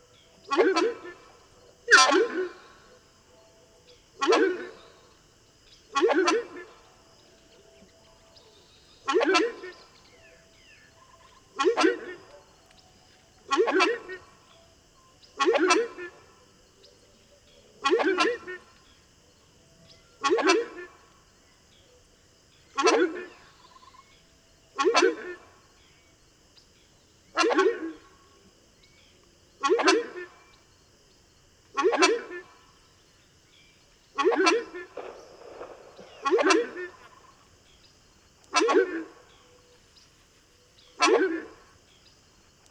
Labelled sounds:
Horned Screamer (Anhima cornuta)
- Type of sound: call